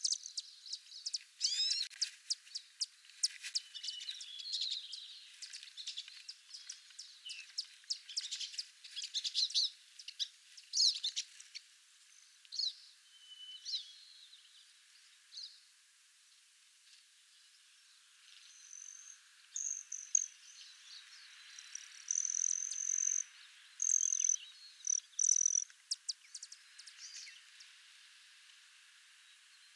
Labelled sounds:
Pine Siskin (Spinus pinus)